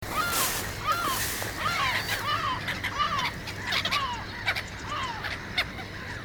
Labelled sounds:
Caspian Gull (Larus cachinnans)
- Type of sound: flight call
- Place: Novocheboksarsk, gorod Novocheboksarsk, Chuvash Republic, Russian Federation
- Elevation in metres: 60
- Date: 2016-05-28 07:30